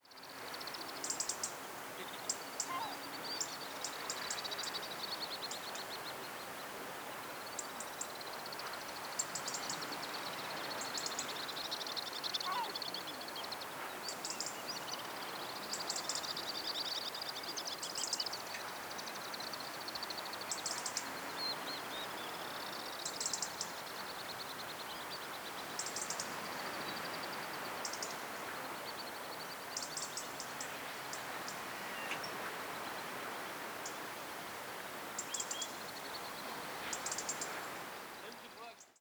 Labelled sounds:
Alpine Swift (Tachymarptis melba)
- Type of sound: flight call
- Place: Marseille, Bouches-du-Rhône, Provence-Alpes-Côte d'Azur, France
- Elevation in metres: 0
- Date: 2016-10-01 20:30
- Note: A group of 30 birds rather high in the sky. High-pass filtered (1000Hz, 6dB)